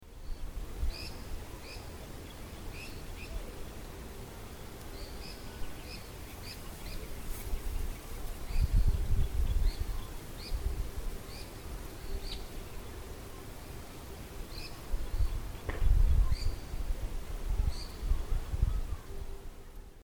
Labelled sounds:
White-eared Barbet (Stactolaema leucotis)
- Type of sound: call
- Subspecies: leucotis
- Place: Mount Soche, Blantyre, Malawi
- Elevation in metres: 1400
- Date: 2010-04-02 10:00
- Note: calls of small group